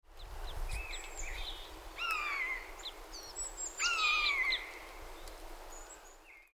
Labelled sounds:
Eurasian Jay (Garrulus glandarius)
- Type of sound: call, mimicry
- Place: Gmina Lipowiec Kościelny, mławski, mazowieckie, Poland
- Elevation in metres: 160
- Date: 2017-03-19 10:30